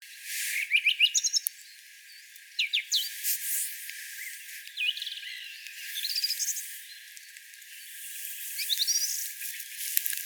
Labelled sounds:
Song Thrush (Turdus philomelos)
- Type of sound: song
- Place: Cheboksary, gorod Cheboksary, Республика Чувашская - Чувашия, Russian Federation
- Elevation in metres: 190
- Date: 2014-04-14 08:30